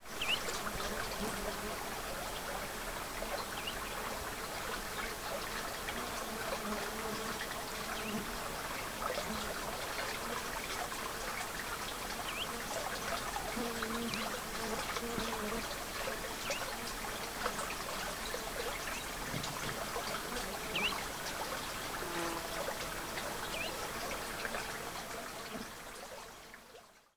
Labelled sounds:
Spotted Redshank (Tringa erythropus)
- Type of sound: flight call
- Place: Iso Tolkansuo, Utajärvi, Pohjois-Pohjanmaa, Finland
- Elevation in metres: 130
- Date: 2021-10-19 07:00
- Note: Flying in distance